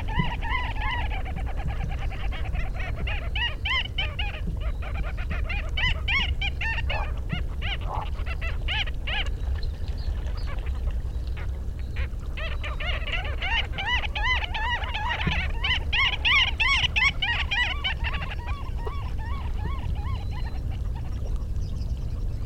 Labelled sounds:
Marbled Godwit (Limosa fedoa)
- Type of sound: call